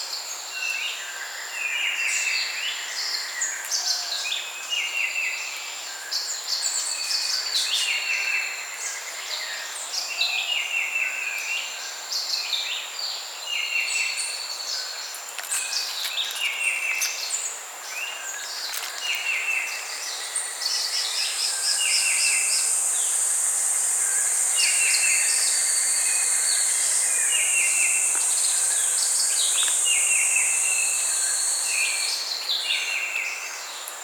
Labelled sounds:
Green Shrike-Vireo (Vireolanius pulchellus)